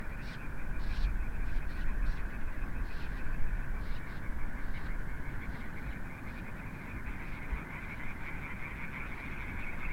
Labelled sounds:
Common Snipe (Gallinago gallinago)
- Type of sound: flight call
- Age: adult
- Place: Arrondissement de Quimper (near Tréguennec), Finistere, Brittany, France
- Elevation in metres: 10
- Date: 2022-04-14 21:33